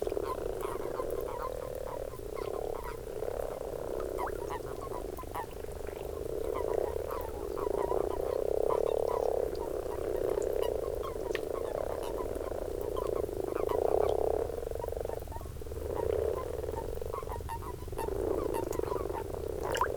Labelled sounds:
Common Frog (Rana temporaria)
- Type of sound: advertisement call